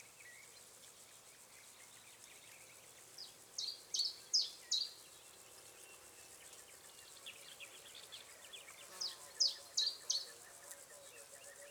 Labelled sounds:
Common Chiffchaff (Phylloscopus collybita)
- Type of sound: song